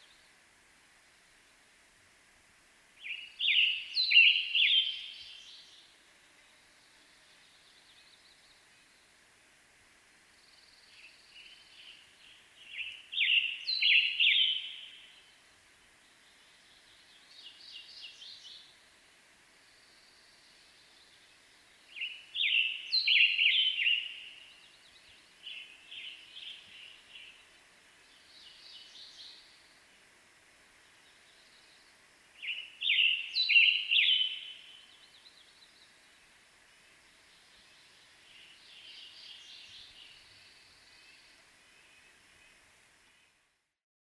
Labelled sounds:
Western Tanager (Piranga ludoviciana)
- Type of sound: song